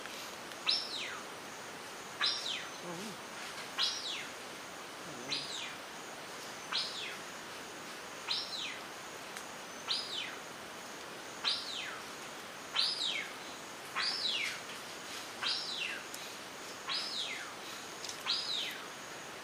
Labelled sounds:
Bare-faced Curassow (Crax fasciolata)
- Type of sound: call
- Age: adult
- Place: Fazenda São Miguel, Itajá, Goiás, Brazil
- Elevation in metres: 550
- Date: 2023-10-20 13:06
- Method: in the hand